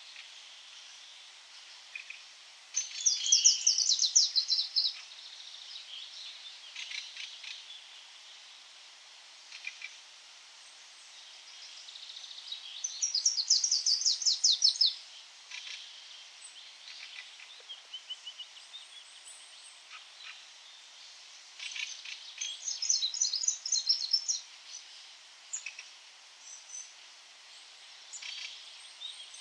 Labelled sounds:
Greenish Warbler (Phylloscopus trochiloides)
- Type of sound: song